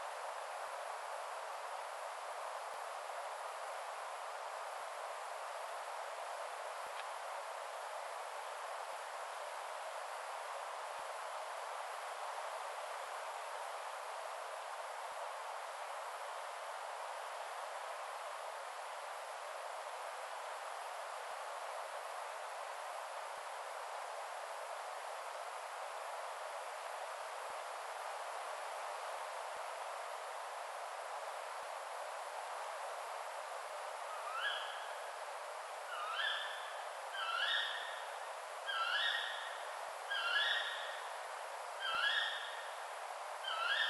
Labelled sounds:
Tawny Owl (Strix aluco)
- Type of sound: call